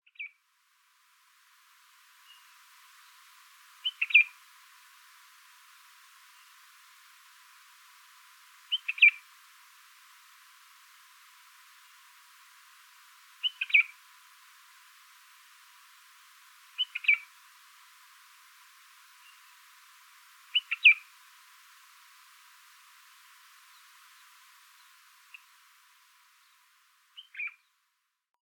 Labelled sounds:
African Red-eyed Bulbul (Pycnonotus nigricans)
- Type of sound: song
- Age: adult
- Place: City of Matlosana (near Klerksdorp), Southern DC, North West, South Africa
- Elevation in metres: 1300
- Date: 2020-07-18 16:00
- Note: Calling from stand of thorn trees. Noise reduced